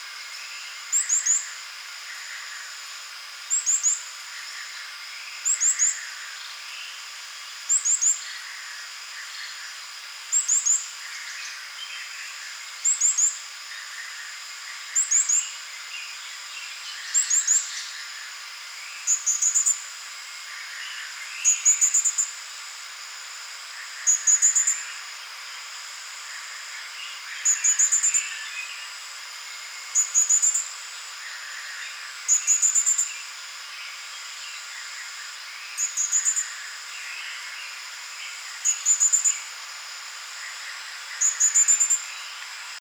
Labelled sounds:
Chestnut-bellied Tit (Sittiparus castaneoventris)
- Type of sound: song